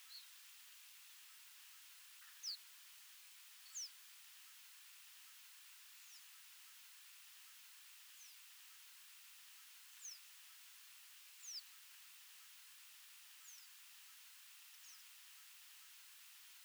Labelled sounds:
Common Reed Bunting (Emberiza schoeniclus)